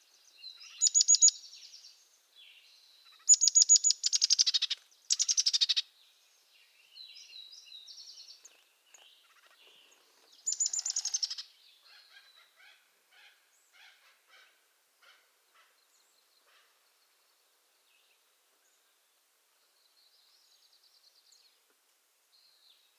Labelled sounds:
Bridled Titmouse (Baeolophus wollweberi)